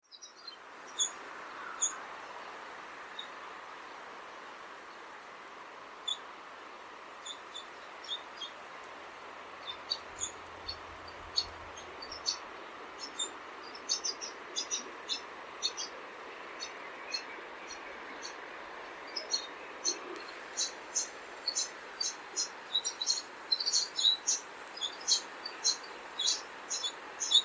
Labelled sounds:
Common Linnet (Linaria cannabina)
- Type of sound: begging call
- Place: Litoral de Moledo, Caminha, Viana do Castelo, Portugal
- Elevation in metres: 10
- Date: 2023-07-29 20:19